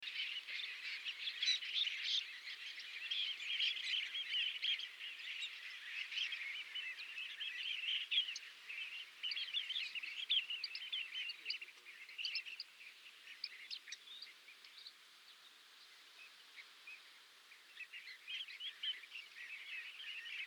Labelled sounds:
Dunlin (Calidris alpina)
- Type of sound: call
- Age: adult
- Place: 碧海金沙, Fengxian, Shanghai, Shanghai, China
- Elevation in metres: 0
- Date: 2023-10-20 8:41
- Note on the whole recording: 20几只一群,觅食